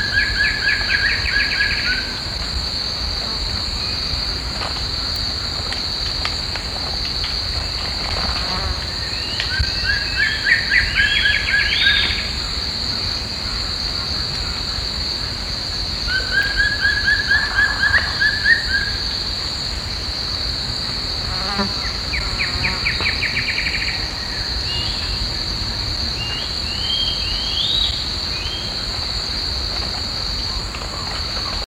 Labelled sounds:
Wing-barred Piprites (Piprites chloris)